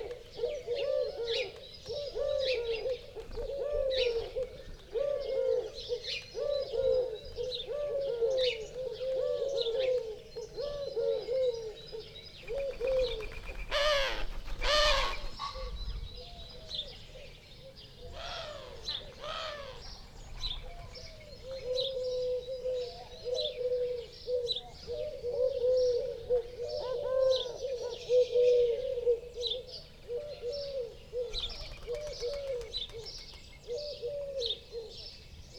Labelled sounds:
Eurasian Collared Dove (Streptopelia decaocto)